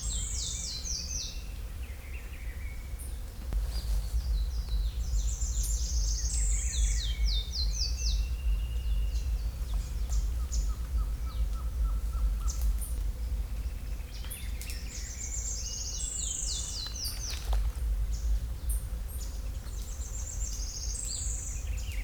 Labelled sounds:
Tropical Parula (Setophaga pitiayumi)
- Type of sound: song